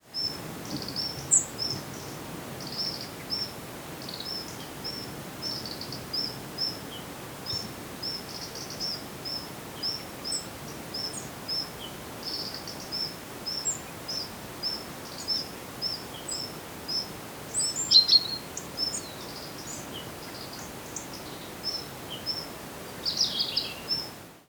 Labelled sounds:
Dunnock (Prunella modularis)
- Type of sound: call
- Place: Estação da Biodiversidade de Cachopo (near Cachopo), Tavira, Faro, Portugal
- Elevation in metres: 380
- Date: 2021-11-15 15:41